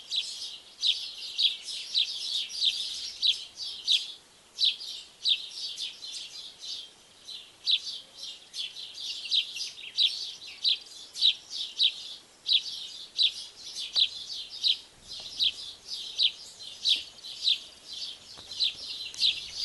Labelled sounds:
House Sparrow (Passer domesticus)